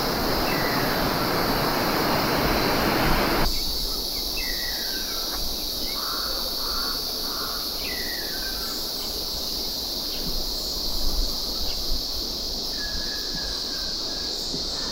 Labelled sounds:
Giant Coua (Coua gigas)
- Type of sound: song